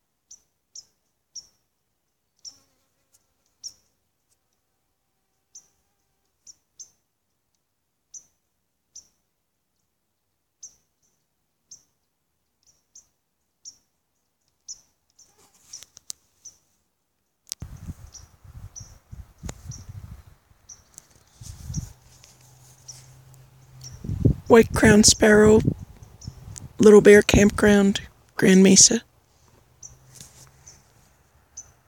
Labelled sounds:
White-crowned Sparrow (Zonotrichia leucophrys)
- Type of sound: call